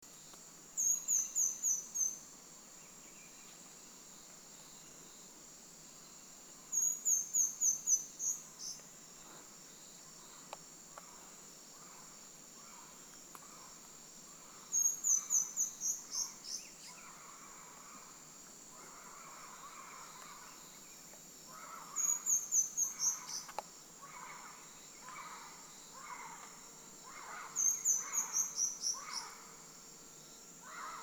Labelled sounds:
White-eyed Stipplethroat (Epinecrophylla leucophthalma)
- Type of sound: song
- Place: Purus River, Boca do Acre, State of Amazonas, Brazil
- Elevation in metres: 150
- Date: 2015-05-25 07:30